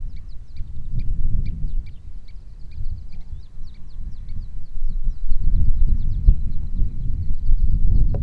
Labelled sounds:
Kentish Plover (Charadrius alexandrinus)
- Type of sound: call
- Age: adult
- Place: Aeroporto de Santa Maria(Sul), Vila do Porto, Azores, Portugal
- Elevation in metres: 90
- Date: 2023-04-01 14:39